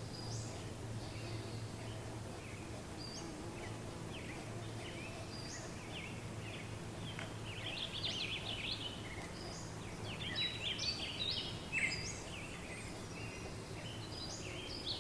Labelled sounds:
Black-headed Grosbeak (Pheucticus melanocephalus)